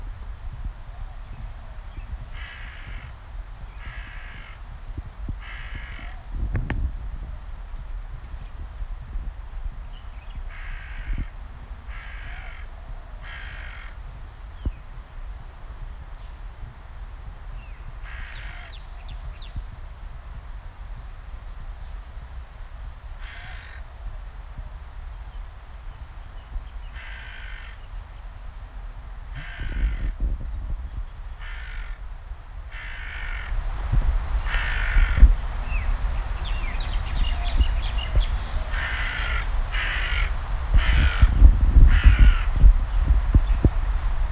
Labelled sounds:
Collared Crow (Corvus torquatus)
- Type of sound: call
- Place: Nanshan Path, Kinmen County, Taiwan
- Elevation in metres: 10
- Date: 2018-09-06 09:00